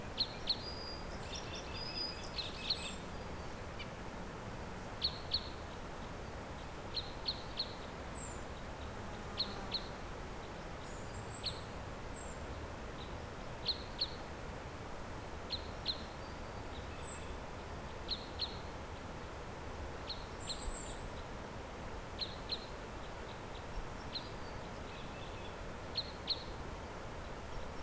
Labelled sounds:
Red Crossbill (Loxia curvirostra)
- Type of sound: call
- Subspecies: curvirostra
- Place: Partizánska Ľupča, Liptovský Mikuláš District, Žilina Region, Slovakia
- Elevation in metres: 1100
- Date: 2013-07-30 08:40
- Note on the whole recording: Not modified. Montane spruce forest. No exact coordinates